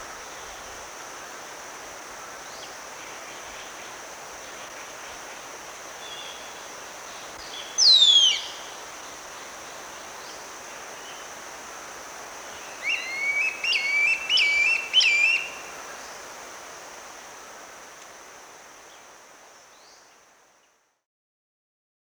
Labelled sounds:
Dusky Broadbill (Corydon sumatranus)
- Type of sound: song